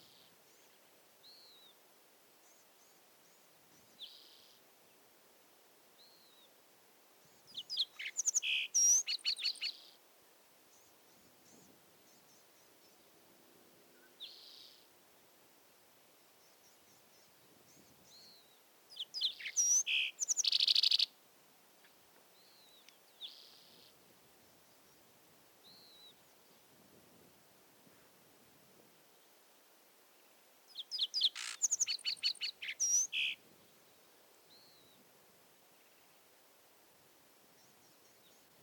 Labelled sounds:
Lark Sparrow (Chondestes grammacus)
- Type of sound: song